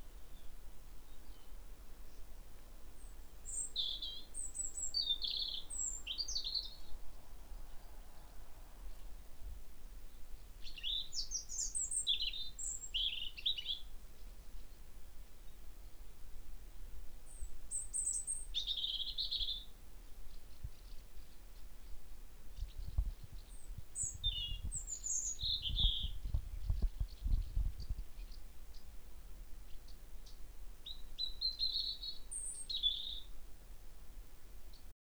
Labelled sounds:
European Robin (Erithacus rubecula)
- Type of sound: song